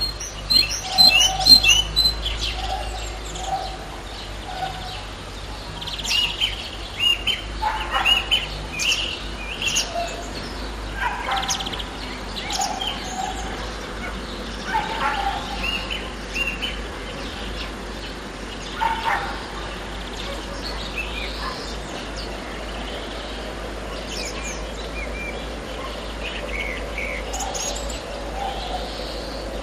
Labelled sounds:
Song Thrush (Turdus philomelos)
- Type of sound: song